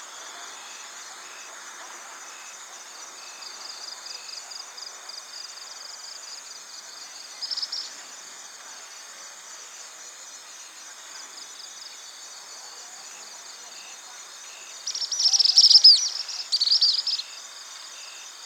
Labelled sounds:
Asian Palm Swift (Cypsiurus balasiensis)
- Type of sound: call